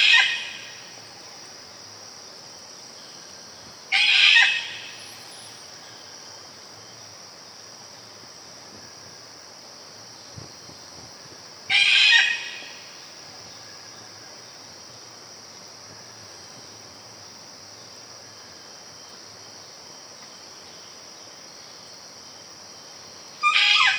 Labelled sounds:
Sulphur-crested Cockatoo (Cacatua galerita)
- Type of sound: call